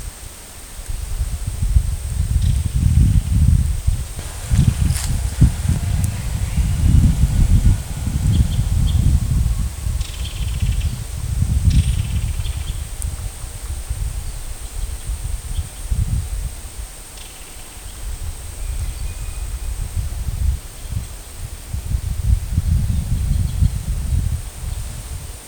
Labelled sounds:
Belted Kingfisher (Megaceryle alcyon)
- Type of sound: call
- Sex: male
- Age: adult
- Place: Chinacla, La Paz, Honduras
- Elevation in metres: 1400
- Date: 2019-12-13 10:30